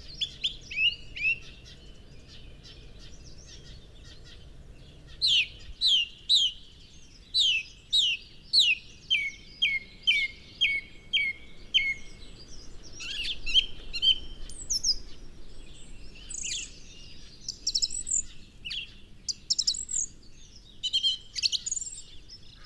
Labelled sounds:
Song Thrush (Turdus philomelos)
- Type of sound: song